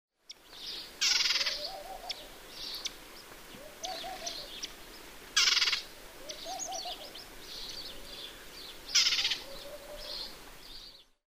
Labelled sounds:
Lesser Whitethroat (Curruca curruca)
- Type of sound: call
- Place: Oman, Mudayy
- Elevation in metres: 550
- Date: 2023-01-24 09:30